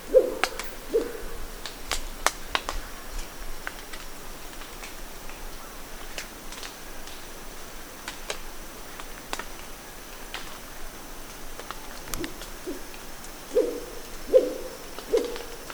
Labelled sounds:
Mottled Owl (Strix virgata)
- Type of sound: song